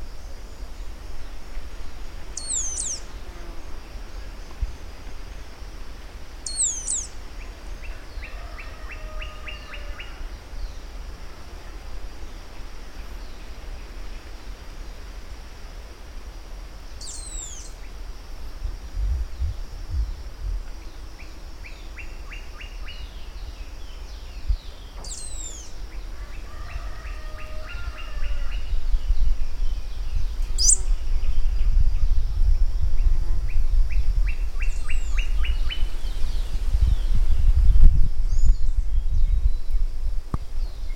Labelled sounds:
Sumba Myzomela (Myzomela dammermani)
- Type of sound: song